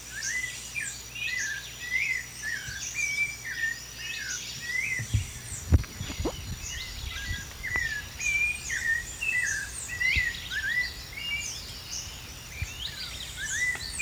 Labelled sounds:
Dagua Thrush (Turdus daguae)
- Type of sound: song